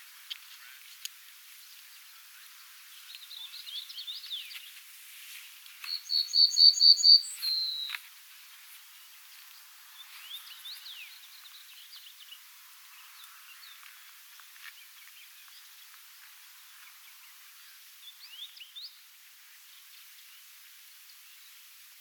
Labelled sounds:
Pine Bunting (Emberiza leucocephalos)
- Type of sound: song